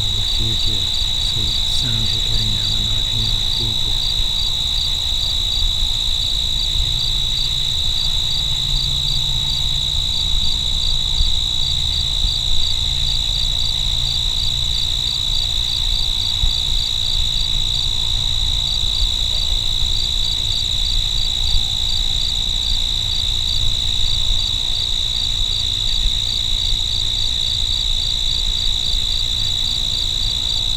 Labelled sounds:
Black-horned tree cricket (Oecanthus nigricornis)
- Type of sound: calling song
- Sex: male
- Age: adult
- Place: Croton Point Park, Croton-on-Hudson, Westchester County, New York, United States
- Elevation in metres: 30
- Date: 2023-08-29 20:45
- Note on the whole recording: Habitat: capped landfill grassland with native and invasive grasses. Note faster pulse rate due to higher temperature